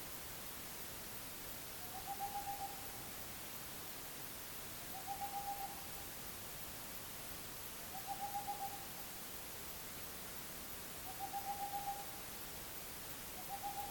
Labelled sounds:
Boreal Owl (Aegolius funereus)